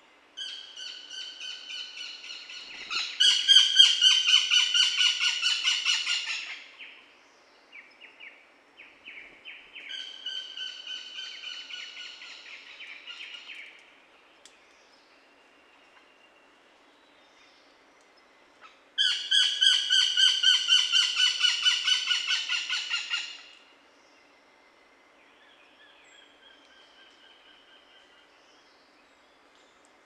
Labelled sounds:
Bay Woodpecker (Blythipicus pyrrhotis)
- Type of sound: song